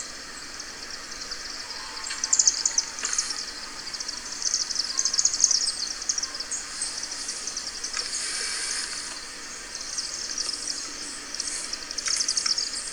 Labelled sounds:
Chimney Swift (Chaetura pelagica)
- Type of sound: call
- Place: Les Laurentides (near Sainte-Agathe-des-Monts), Laurentides, Québec, Canada
- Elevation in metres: 400
- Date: 2023-08-08 20:30
- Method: in the hand